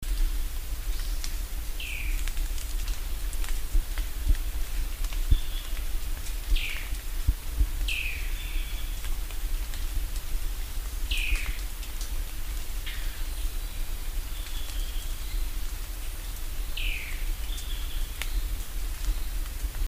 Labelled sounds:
Spot-backed Antshrike (Hypoedaleus guttatus)
- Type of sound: call
- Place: RPPN Prima Luna, Nova Trento, Santa Catarina, Brazil
- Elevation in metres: 500
- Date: 2010-02-28